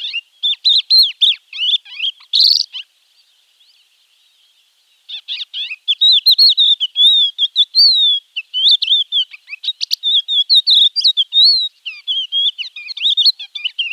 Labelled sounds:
Thekla's Lark (Galerida theklae)